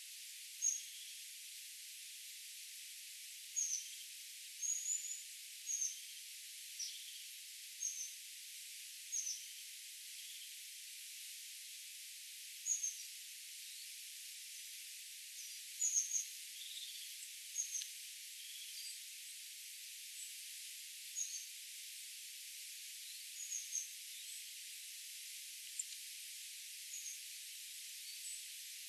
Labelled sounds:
European Crested Tit (Lophophanes cristatus)
- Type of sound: call